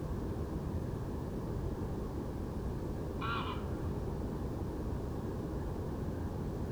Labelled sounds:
Greylag Goose (Anser anser)
- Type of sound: flight call, nocturnal flight call
- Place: Arrondissement de Caen (near Feuguerolles-Bully), Calvados, Normandie, France
- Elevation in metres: 60
- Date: 2022-12-01 21:49